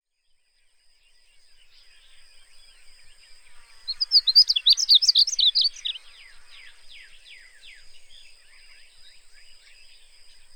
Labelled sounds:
Painted Bunting (Passerina ciris)
- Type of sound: song
- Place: Welder Wildlife Refuge, San Patricio County, Texas, United States
- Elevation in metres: 12
- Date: 2008-05-30 07:21